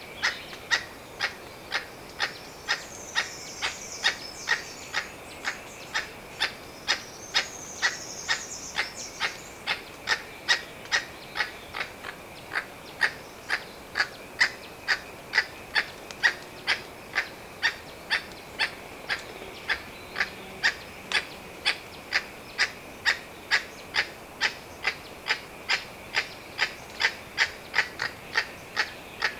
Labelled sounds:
White-throated Toucanet (Aulacorhynchus albivitta)